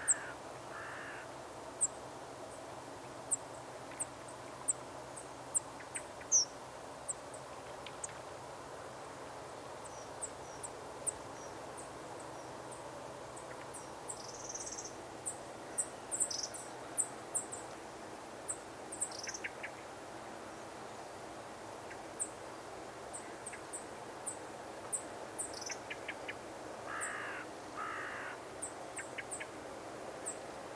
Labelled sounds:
Song Thrush (Turdus philomelos)
- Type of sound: call
- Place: Sisalde, Ames, A Coruña, Galicia, Spain
- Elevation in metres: 30
- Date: 2021-11-10 18:00
- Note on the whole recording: High pitched calls from a bird between the brambles. HPF 300